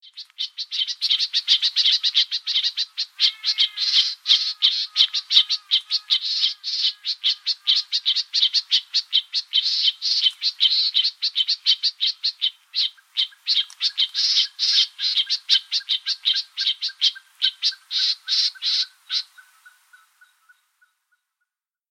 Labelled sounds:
Yellow-breasted Apalis (Apalis flavida)
- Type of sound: call, duet
- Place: Tharfield (near Port Alfred), Eastern Cape, South Africa
- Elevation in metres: 20
- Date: 2017-01-14 09:15